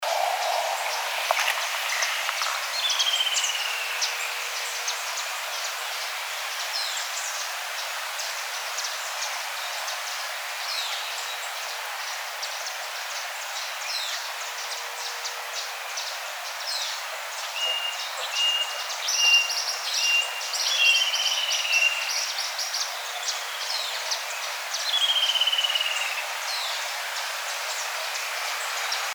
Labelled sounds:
Streak-headed Woodcreeper (Lepidocolaptes souleyetii)
- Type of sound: song
- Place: El Corpus, Departamento de Choluteca, Honduras
- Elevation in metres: 90
- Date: 2020-01-14 06:30